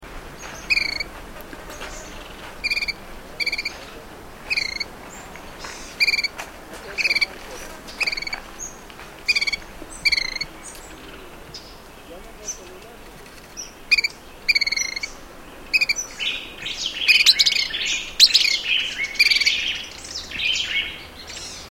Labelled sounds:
Tumbes Tyrant (Tumbezia salvini)
- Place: apprx 50 miles south of Tumbes, Peru
- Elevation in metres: 10
- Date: 2008-06-28 12:00